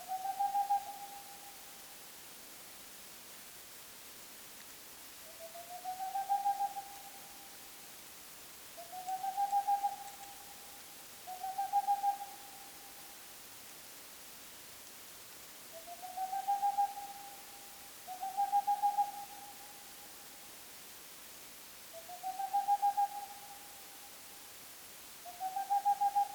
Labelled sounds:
Boreal Owl (Aegolius funereus)